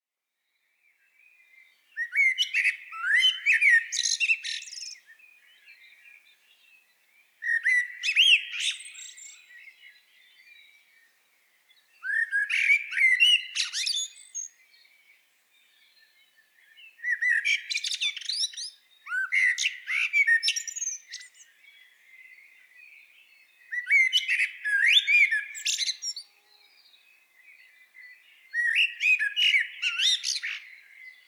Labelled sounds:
Common Blackbird (Turdus merula)
- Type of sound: dawn song
- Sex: male
- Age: adult
- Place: Essen-Werden, Ruhrgebiet, Nordrhein-Westfalen, Germany
- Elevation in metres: 120
- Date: 2018-04-07 06:10
- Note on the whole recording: 111 - PU17